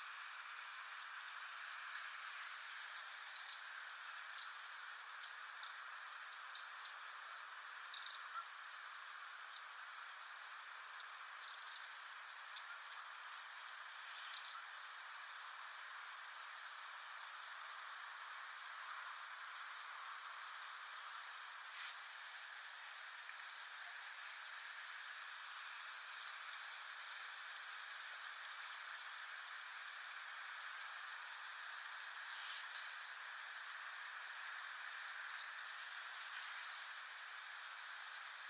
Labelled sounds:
Long-tailed Tit (Aegithalos caudatus)